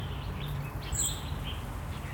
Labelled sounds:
Grey-backed Thrush (Turdus hortulorum)
- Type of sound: call
- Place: Wuyuanhe National Wetland Park, Haikou, Hainan, China
- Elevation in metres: 10
- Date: 2023-11-22 11:00